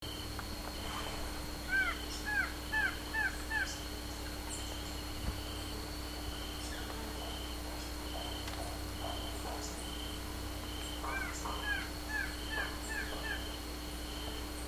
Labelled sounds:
Uniform Antshrike (Thamnophilus unicolor)
- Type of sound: song
- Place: El 18, Valle del Cauca, Colombia
- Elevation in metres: 1900
- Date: 2010-02-02 08:00